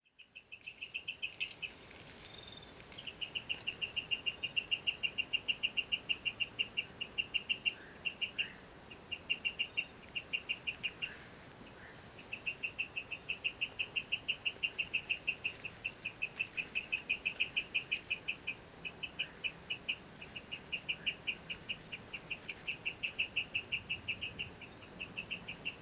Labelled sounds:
Black-headed Sibia (Heterophasia desgodinsi)
- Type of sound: alarm call, call
- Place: Wu Wei Temple, Dali, Yunnan, China
- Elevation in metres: 2300
- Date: 2021-07-18 11:28